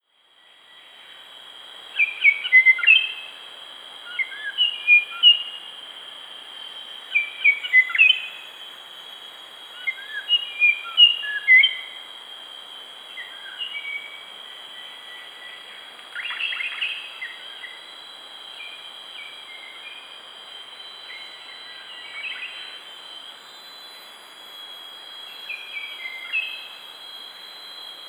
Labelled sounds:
Spotted Fantail (Rhipidura perlata)
- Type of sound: song
- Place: Kubah National Park, waterfall trail, Sarawak, Malaysia
- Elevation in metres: 200
- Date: 2018-06-23 10:07
- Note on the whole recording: Three individuals moving about with surprising speed